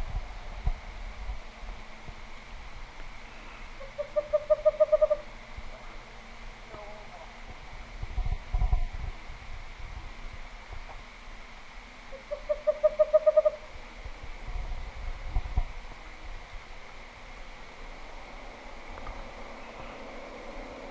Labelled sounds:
Western Screech Owl (Megascops kennicottii)